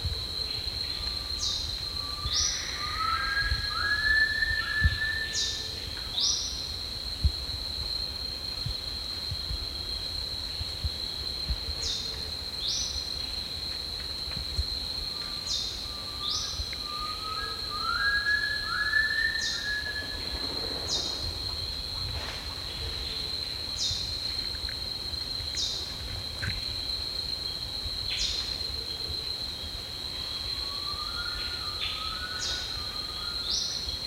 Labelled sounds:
Band-tailed Guan (Penelope argyrotis)
- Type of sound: song